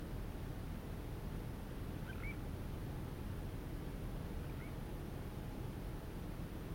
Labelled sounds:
Sandwich Tern (Thalasseus sandvicensis)
- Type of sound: nocturnal flight call
- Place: Radenac, Morbihan, Bretagne, France
- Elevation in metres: 100
- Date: 2020-09-06 03:00